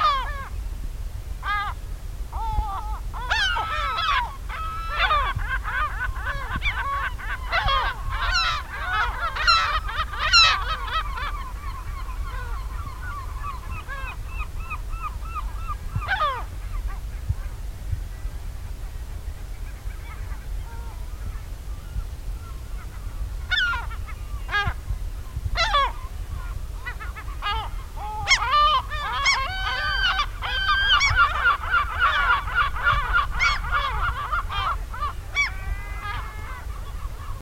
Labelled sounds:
Lesser Black-backed Gull (Larus fuscus)
- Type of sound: call